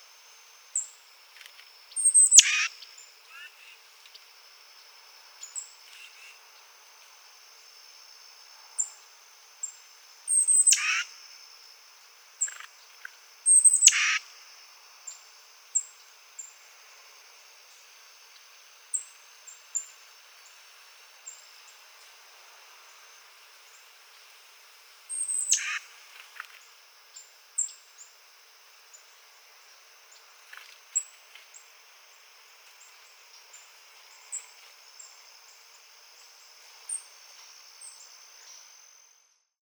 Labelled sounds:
Tufted Titmouse (Baeolophus bicolor)
- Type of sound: call